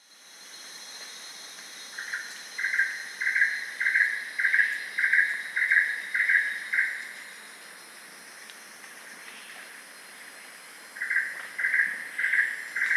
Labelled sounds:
Blue-eared Barbet (Psilopogon duvaucelii)
- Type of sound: song
- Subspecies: cyanotis
- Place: Thor Tip Waterfall Trail, Kaeng Krachan NP, Thailand
- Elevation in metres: 550
- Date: 2017-12-13 16:00